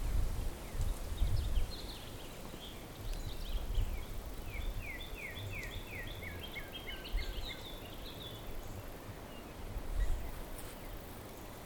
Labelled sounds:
Northern Cardinal (Cardinalis cardinalis)
- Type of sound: song